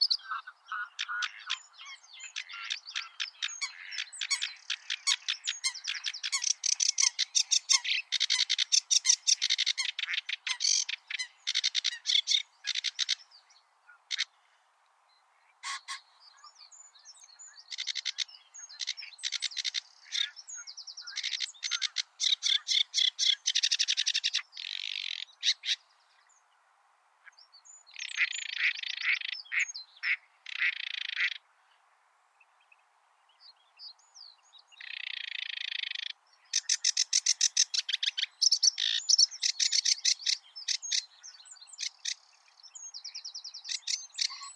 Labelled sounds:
Sedge Warbler (Acrocephalus schoenobaenus)
- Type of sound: song